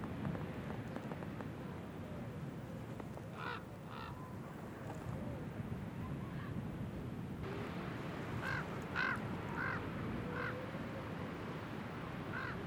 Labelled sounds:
Northern Raven (Corvus corax)
- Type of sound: call